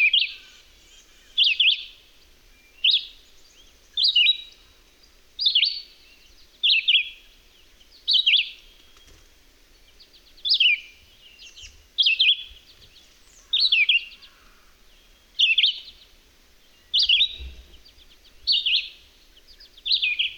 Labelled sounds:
Red-eyed Vireo (Vireo olivaceus)